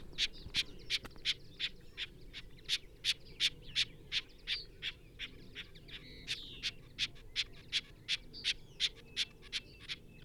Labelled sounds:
Red-legged Partridge (Alectoris rufa)
- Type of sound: call
- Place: Ryedale District, (near West Lutton), North Yorkshire, England, United Kingdom
- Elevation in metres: 100
- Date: 2019-04-20 05:41